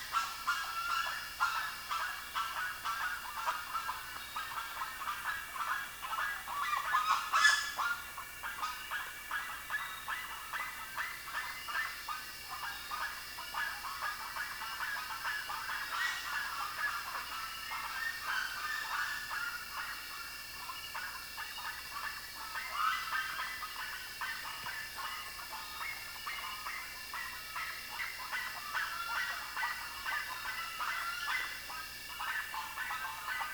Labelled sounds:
Cauca Guan (Penelope perspicax)